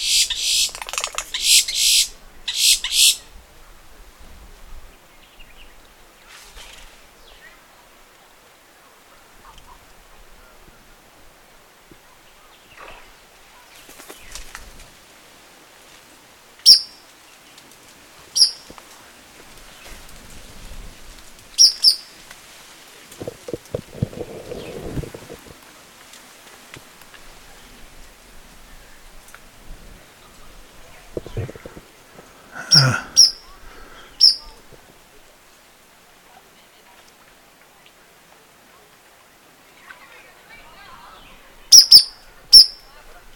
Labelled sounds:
Boat-tailed Grackle (Quiscalus major)
- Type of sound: song